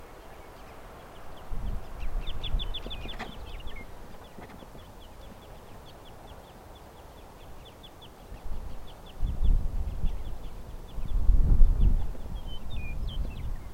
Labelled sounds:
Red Crossbill (Loxia curvirostra)
- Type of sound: call
- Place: C. M. Russel NWR auto tour, Phillips County, Montana, United States
- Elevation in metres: 900
- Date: 2016-04-09 08:13